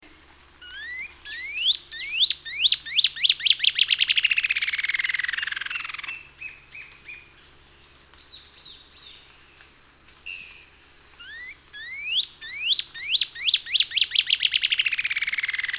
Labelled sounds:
Cinereous Antshrike (Thamnomanes caesius)
- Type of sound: song
- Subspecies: glaucus
- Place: Yasuní Research Station, Parque Nacional Yasuní, Orellana, Ecuador
- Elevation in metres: 250
- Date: 2011-01-07 09:00